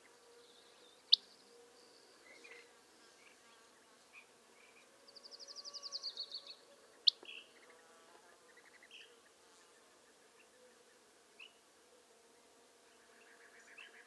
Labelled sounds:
American Grey Flycatcher (Empidonax wrightii)
- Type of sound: call